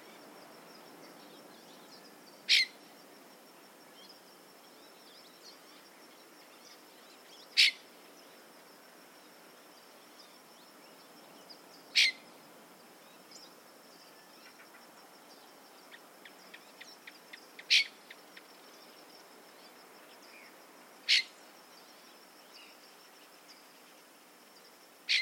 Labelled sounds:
Grey Thrasher (Toxostoma cinereum)
- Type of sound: call